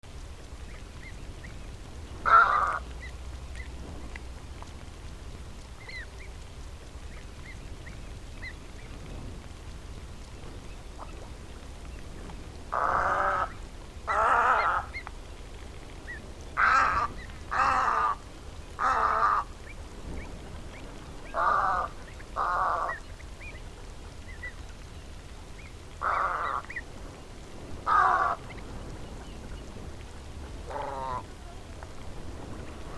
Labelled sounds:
Little Egret (Egretta garzetta)
- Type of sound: call
- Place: salinas de bonanza, sanlúcar de barrameda, cádiz, andalucía, Spain
- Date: 2016-06-18